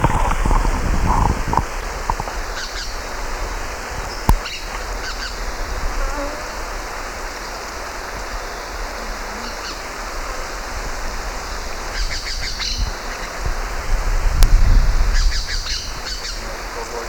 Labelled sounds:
Grey-cheeked Parakeet (Brotogeris pyrrhoptera)
- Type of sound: call
- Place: Reserva Ecologica Manglares-Churute, Guayas, Ecuador
- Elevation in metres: 20
- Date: 1996-11-22